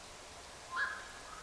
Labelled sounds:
Black-crowned Night Heron (Nycticorax nycticorax)
- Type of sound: nocturnal flight call
- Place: Arrondissement de Poitiers (near Liniers), Vienne, Nouvelle-Aquitaine, France
- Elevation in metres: 130
- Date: 2022-04-23 00:00